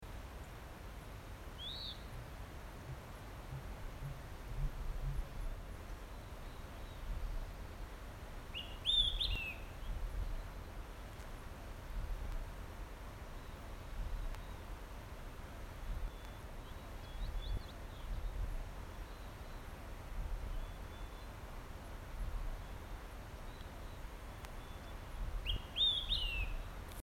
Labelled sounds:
Olive-sided Flycatcher (Contopus cooperi)
- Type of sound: song
- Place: Mammoth Lakes, Mono County, California, United States
- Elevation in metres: 2600
- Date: 2022-05-29 07:00